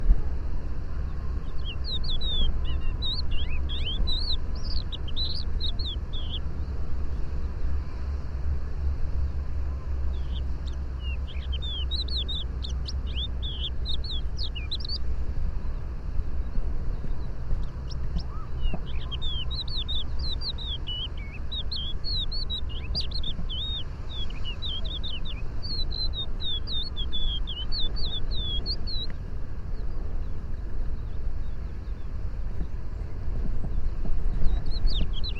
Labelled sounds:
Crested Lark (Galerida cristata)
- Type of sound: song
- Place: Canet-en-Roussillon, Pyrénées-Orientales, Occitanie, France
- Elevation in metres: 0
- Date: 2017-05-27 10:00
- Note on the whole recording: wildtronics mono amplified DR05 IN FLIGHT